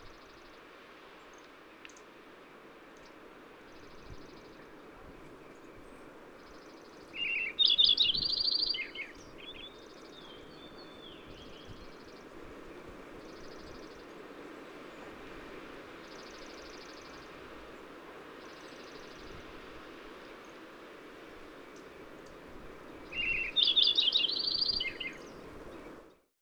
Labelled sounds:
Lincoln's Sparrow (Melospiza lincolnii)
- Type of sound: song